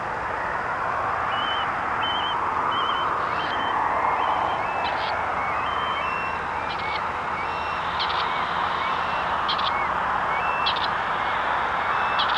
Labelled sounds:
Eurasian Stone-curlew (Burhinus oedicnemus)
- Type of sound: call
- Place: Jaunay-Marigny, Vienne, Nouvelle-Aquitaine, France
- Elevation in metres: 110
- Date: 2019-08-28 23:30